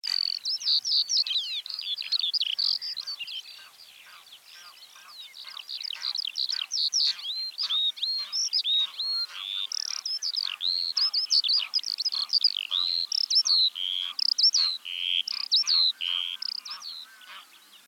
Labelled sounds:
Eurasian Skylark (Alauda arvensis)
- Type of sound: song
- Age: adult
- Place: Way N of Gülpe to "Gahlberg Wehr", Germany
- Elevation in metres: 20
- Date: 2021-03-31 11:37
- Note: Species abundant in the area